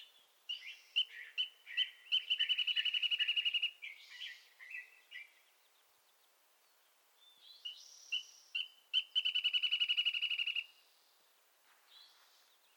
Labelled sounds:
Wrentit (Chamaea fasciata)
- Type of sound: song